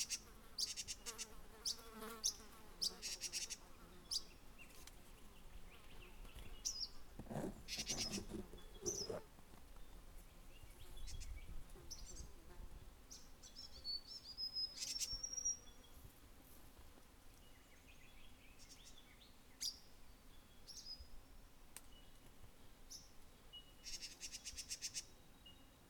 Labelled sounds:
Rockwarbler (Origma solitaria)
- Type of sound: call